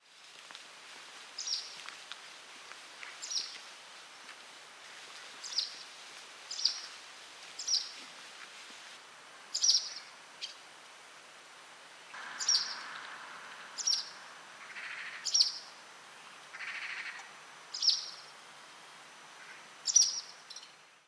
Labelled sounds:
Barn Swallow (Hirundo rustica)
- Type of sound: alarm call
- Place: Haunetal-Wehrda, Germany
- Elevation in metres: 260
- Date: 2013-08-29 10:30